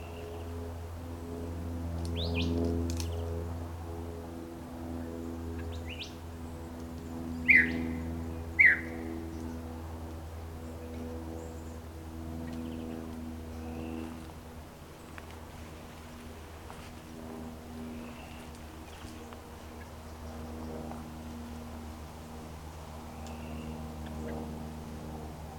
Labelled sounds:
Crested Shriketit (Falcunculus frontatus)
- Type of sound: call
- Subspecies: frontatus
- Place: Cranbourne South, Victoria, Australia
- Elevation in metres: 80
- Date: 2015-07-11 14:30
- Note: The whistler overpowers this cut like other ambient noise but listen for the sound of bark peeling and the soft 'chucks'. the bird was feeding in peely barky trees. (I have photos)